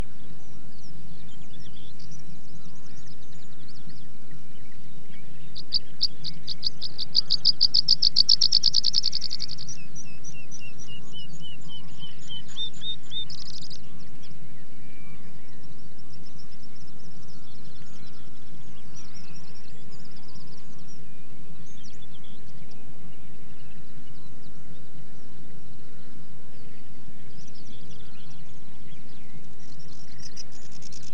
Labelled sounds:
Meadow Pipit (Anthus pratensis)
- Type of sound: song
- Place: Tacumshane, Wexford, County Wexford, Ireland
- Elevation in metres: 0
- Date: 2022-05-14 07:30